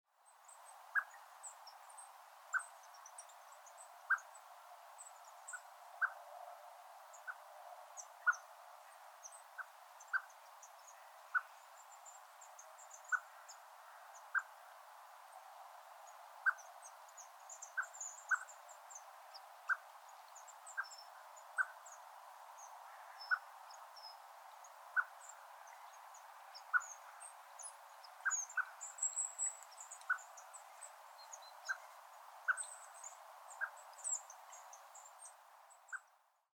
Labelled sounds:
Common Blackbird (Turdus merula)
- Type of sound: call
- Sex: female
- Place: Clingendael Sterrebos e.o, Wassenaar, ZH, Netherlands
- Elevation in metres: 0
- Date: 2014-12-30 09:05